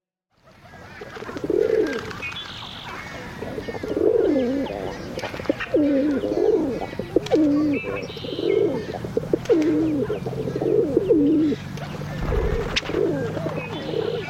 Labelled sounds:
Rock Dove (Columba livia)
- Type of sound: call
- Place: Jericho Beach Park (near Vancouver), Metro Vancouver, British Columbia, Canada
- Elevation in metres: 10
- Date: 1990-07-08 07:00